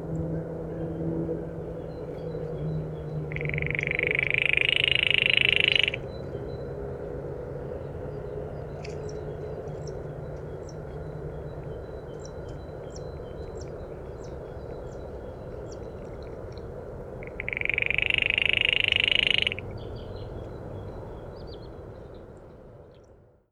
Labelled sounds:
Baillon's Crake (Zapornia pusilla)
- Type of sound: song